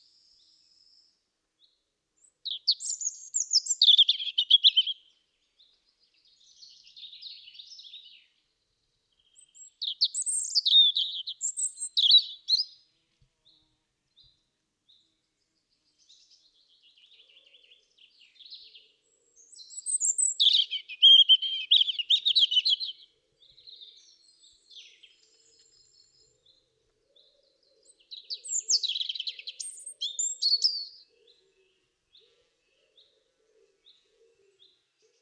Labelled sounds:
European Robin (Erithacus rubecula)
- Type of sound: song